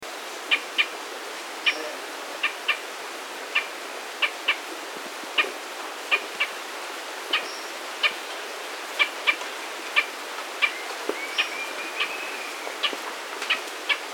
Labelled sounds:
Cabanis's Spinetail (Synallaxis cabanisi)
- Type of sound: call
- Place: Satipo, Satipo, Junín, Peru
- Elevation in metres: 1100
- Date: 2013-10-03 10:47